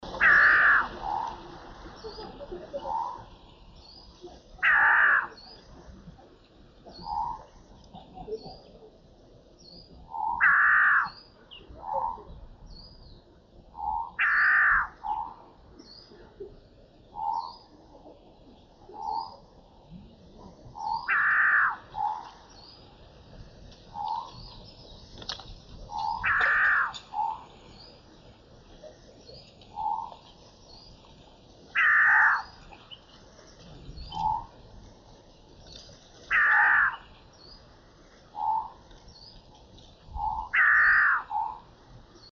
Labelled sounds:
Tropical Boubou (Laniarius major)
- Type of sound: call
- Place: South Luangwa National Park Home, Zambia
- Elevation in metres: 510
- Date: 2003-11-15 06:15
- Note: Snarl duet